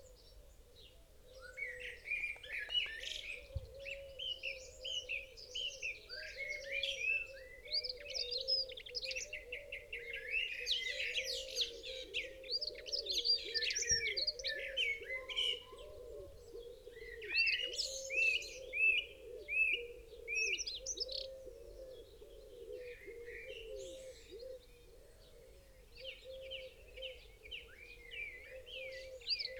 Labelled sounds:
Dunnock (Prunella modularis)
- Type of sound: song